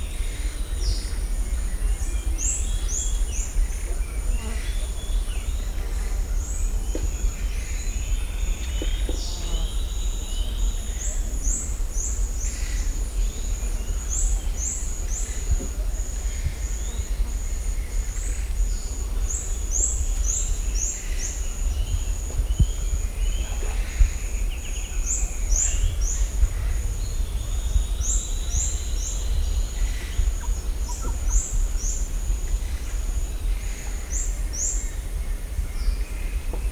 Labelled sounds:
Lafresnaye's Piculet (Picumnus lafresnayi)
- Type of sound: call